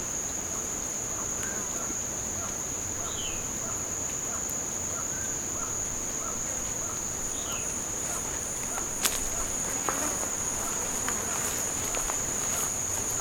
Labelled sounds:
Crimson-rumped Toucanet (Aulacorhynchus haematopygus)
- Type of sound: song
- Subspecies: haematopygus
- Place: La Laguna el Tabacal, La Vega, Cundinamarca, Colombia
- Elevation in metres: 1300
- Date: 2019-01-04 13:39
- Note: Grabación hecha en la Laguna del Tabacal, La Vega - Cundinamarca